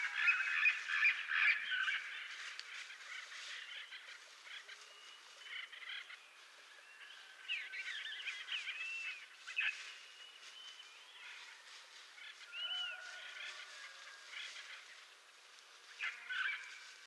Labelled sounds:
Lilac-crowned Amazon (Amazona finschi)
- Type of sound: call